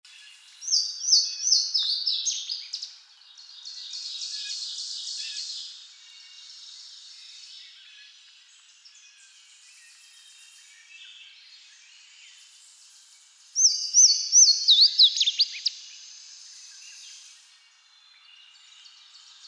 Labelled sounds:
Louisiana Waterthrush (Parkesia motacilla)
- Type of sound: song
- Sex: male
- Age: adult
- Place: Koomer Ridge Campground, Daniel Boone NF, Kentucky, United States
- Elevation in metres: 380
- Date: 2023-05-13 06:32
- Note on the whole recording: singing from the ground